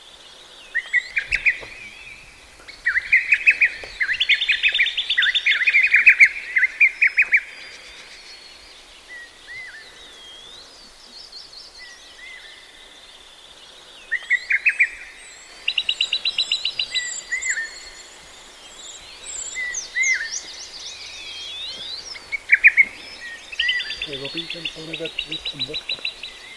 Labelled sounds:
Lesser Cuckoo (Cuculus poliocephalus)
- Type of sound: call, flight call, song
- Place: Longcanggou, Yingjing, Sichuan, China
- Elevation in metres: 1800
- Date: 2015-06-10 13:30